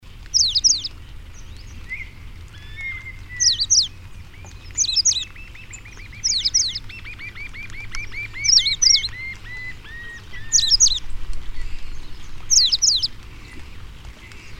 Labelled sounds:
Narrow-billed Woodcreeper (Lepidocolaptes angustirostris)
- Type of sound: song
- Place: Agua Fria Road, Chapada dos Guimaraes, MT, Brazil
- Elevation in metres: 300
- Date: 2000-08-30 09:29